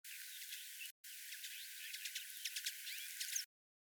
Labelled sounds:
Twite (Linaria flavirostris)
- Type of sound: call
- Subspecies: kirghizorum
- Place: Ayteke Bi District, Aktobe, Kazakhstan
- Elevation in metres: 200
- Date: 2014-04-28 16:30